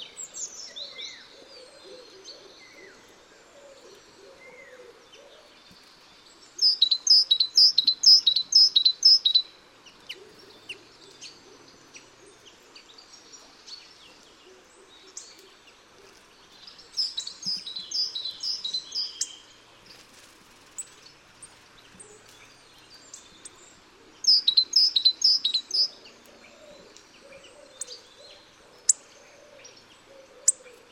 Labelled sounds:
Great Tit (Parus major)
- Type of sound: song